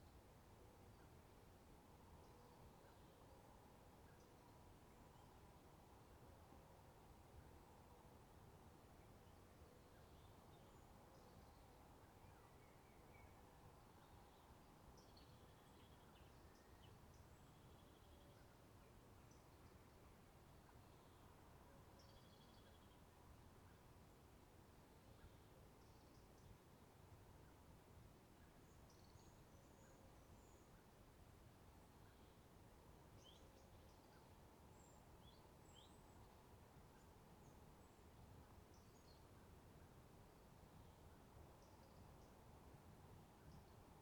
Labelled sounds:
Common Chiffchaff (Phylloscopus collybita)